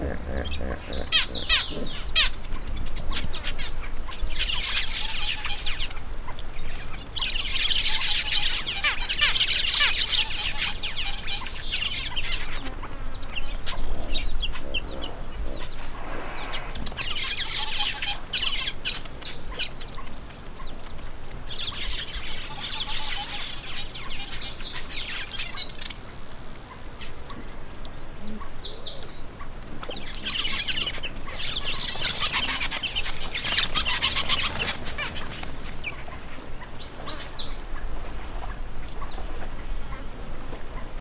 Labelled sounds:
Southern Brown-throated Weaver (Ploceus xanthopterus)
- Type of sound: call